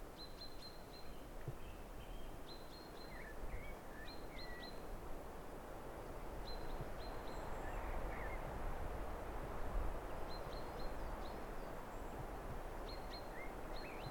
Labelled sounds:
Common Blackbird (Turdus merula)